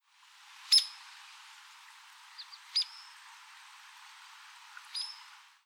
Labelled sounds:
Hairy Woodpecker (Leuconotopicus villosus)
- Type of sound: call
- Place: Burgoyne Rd, Saratoga Co., NY, United States
- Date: 2011-08-02 09:45
- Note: Hairy Woodpecker recorded while flying away from feeder